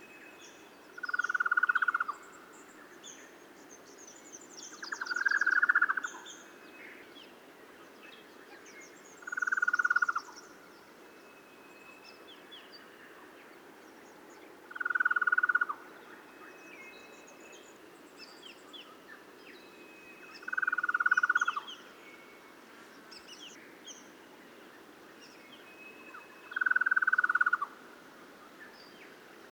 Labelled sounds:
Yellow-throated Honeyeater (Nesoptilotis flavicollis)
- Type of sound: song